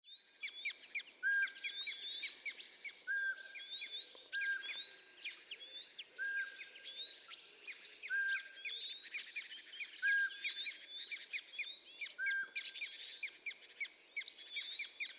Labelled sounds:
Eurasian Pygmy Owl (Glaucidium passerinum)
- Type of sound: call, song
- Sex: female, male
- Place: Tivedens National Park, Västergötland, Sweden
- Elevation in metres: 170
- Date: 2016-05-19 05:31